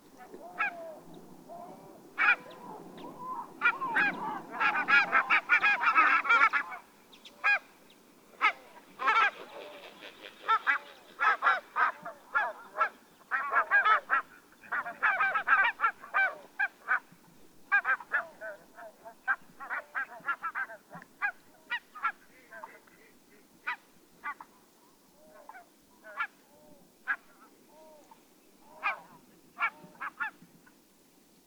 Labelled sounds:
Barnacle Goose (Branta leucopsis)
- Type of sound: call
- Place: Gollwitz, Mecklenburg-Vorpommern, Germany
- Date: 2014-12-26